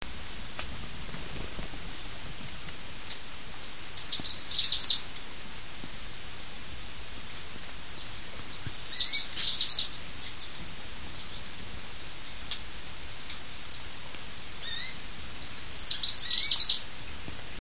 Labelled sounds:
Citrine Warbler (Myiothlypis luteoviridis)
- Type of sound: song
- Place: Lepipuerto, Serrania de los Yariguies, Colombia
- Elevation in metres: 2900